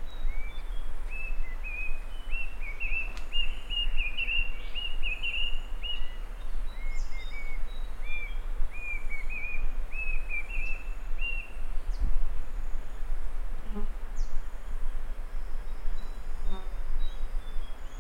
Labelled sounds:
Brush Cuckoo (Cacomantis variolosus)
- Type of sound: song